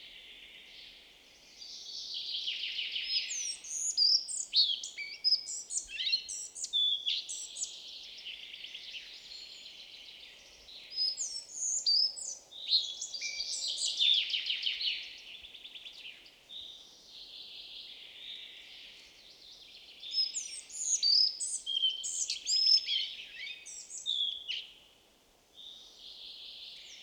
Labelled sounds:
Collared Flycatcher (Ficedula albicollis)
- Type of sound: song